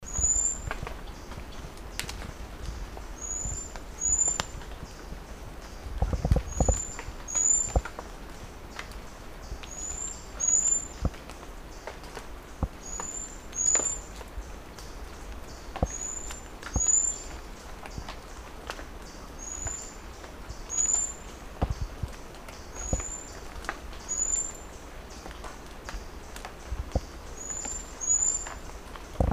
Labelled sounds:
Wrenthrush (Zeledonia coronata)
- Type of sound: call
- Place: Cerro de la Muerte, c. km76, Costa Rica
- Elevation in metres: 2700
- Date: 2012-01-18